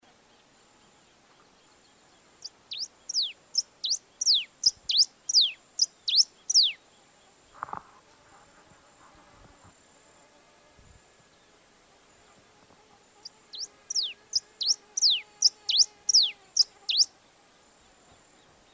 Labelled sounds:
Black-and-rufous Warbling Finch (Poospiza nigrorufa)
- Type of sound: song
- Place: Arroyo Pajaro Blanco (desembocadura), Alejandra, San Javier, Santa Fe, Argentina
- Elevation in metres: 70
- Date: 2010-02-21 13:00